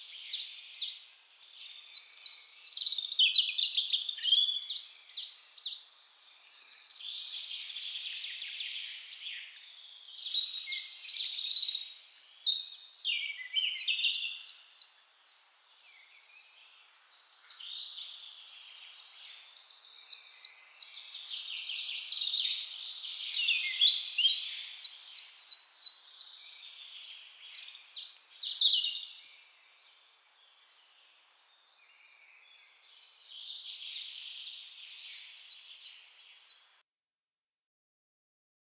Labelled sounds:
Willow Tit (Poecile montanus)
- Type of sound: song